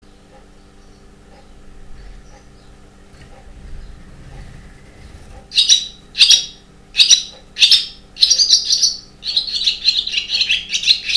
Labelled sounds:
Barn Swallow (Hirundo rustica)
- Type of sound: call, flight call, song
- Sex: female, male
- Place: chiclana, cádiz, andalucía, Spain
- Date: 2017-03-20